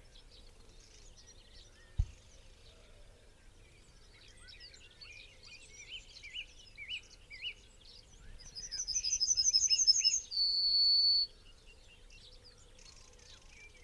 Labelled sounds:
Yellowhammer (Emberiza citrinella)
- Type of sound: song